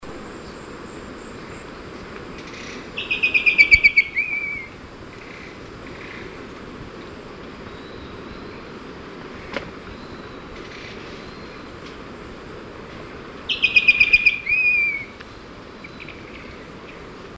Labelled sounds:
Elegant Woodcreeper (Xiphorhynchus elegans)
- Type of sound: call
- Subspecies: ornatus
- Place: Sucumbíos: 'La Selva Jungle Lodge', n bank Río Napo, Ecuador
- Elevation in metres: 230
- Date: 1992-01-22